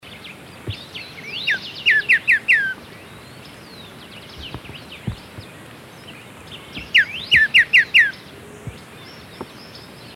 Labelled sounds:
White-winged Becard (Pachyramphus polychopterus)
- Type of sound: song
- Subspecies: spixii
- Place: Chuquisaca: 7 km N Sopachuy, Bolivia
- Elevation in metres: 2400
- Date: 1995-03-24
- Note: Bushy edge of deciduous forest admixed with Alnus and Podocarpus. Ref.: NK CIXA 245-249